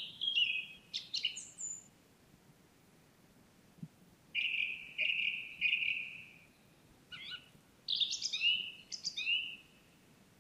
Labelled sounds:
Song Thrush (Turdus philomelos)
- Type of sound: song